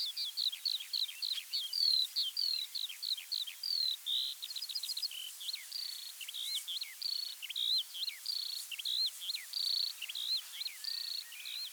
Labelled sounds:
Eurasian Skylark (Alauda arvensis)
- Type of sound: song